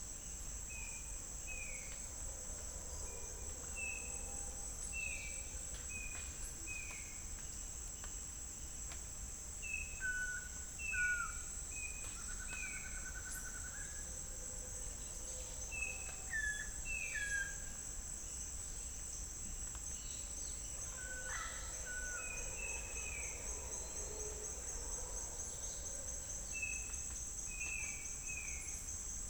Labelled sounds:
Black-throated Trogon (Trogon rufus)
- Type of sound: song